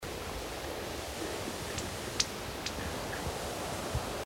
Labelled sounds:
Sword-billed Hummingbird (Ensifera ensifera)
- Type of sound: flight call
- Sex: female
- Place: Pichincha: Yanacocha, Volcán Pichincha, Ecuador
- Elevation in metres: 3500
- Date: 2005-02-22 09:50